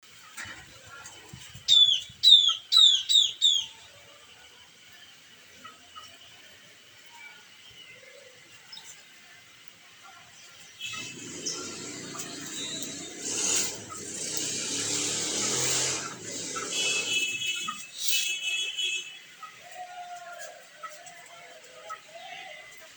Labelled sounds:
Southern Beardless Tyrannulet (Camptostoma obsoletum)
- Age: adult
- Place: Los Esteros (near Manta), Manta, Manabí, Ecuador
- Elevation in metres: 20
- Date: 2021-11-28 11:53